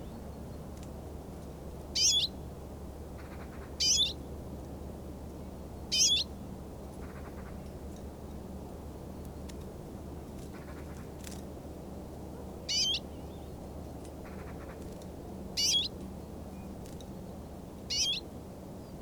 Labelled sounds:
Common Redpoll (Acanthis flammea)
- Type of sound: call